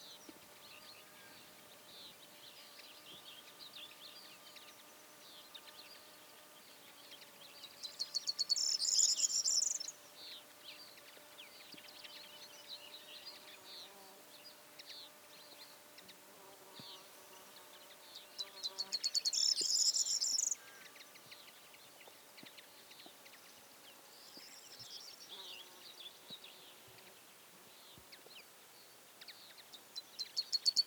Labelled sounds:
Corn Bunting (Emberiza calandra)
- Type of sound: song